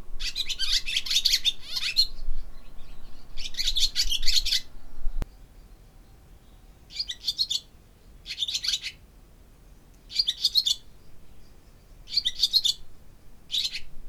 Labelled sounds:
Barn Swallow (Hirundo rustica)
- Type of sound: call